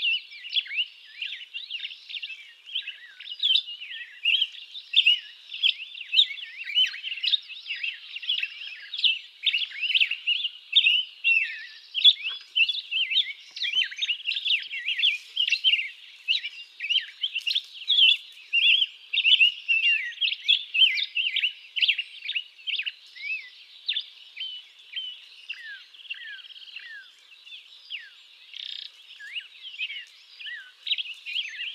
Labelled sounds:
Black-headed Grosbeak (Pheucticus melanocephalus)
- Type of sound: dawn song